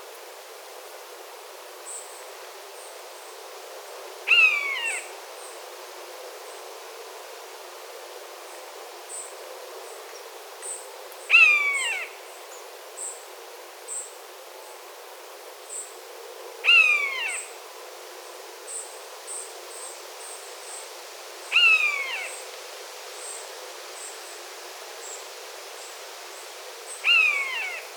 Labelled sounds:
Common Buzzard (Buteo buteo)